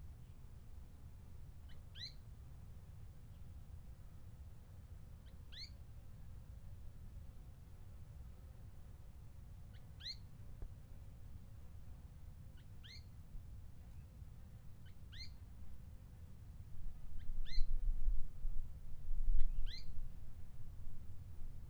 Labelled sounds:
Azara's Spinetail (Synallaxis azarae)